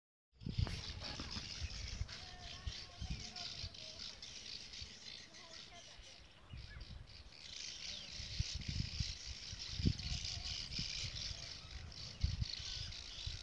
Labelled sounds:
Streak-throated Swallow (Petrochelidon fluvicola)
- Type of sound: call, flight call
- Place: Mahilwar, Chhatarpur, Madhya Pradesh, India
- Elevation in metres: 180
- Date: 2019-03-22 13:52
- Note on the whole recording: breeding site, distance 8-10 m, have photo. Editing: the part when I speak is attenuated